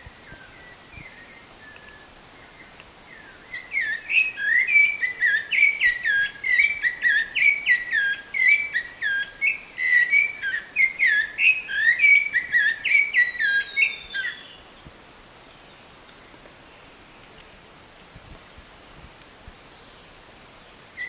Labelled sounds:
Rufous-bellied Thrush (Turdus rufiventris)
- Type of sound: song